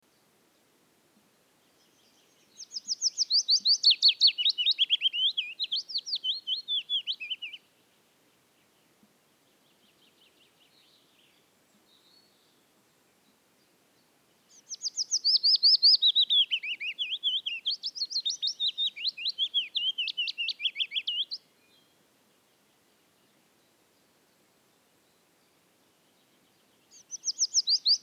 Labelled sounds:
Willow Warbler (Phylloscopus trochilus)
- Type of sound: song
- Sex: male
- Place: Lipová-lázně, Jeseník District, Olomouc Region, Czech Republic
- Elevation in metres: 1040
- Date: 2015-05-31 04:53
- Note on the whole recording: no modifs hab: young spruce forest behav: song from a treetop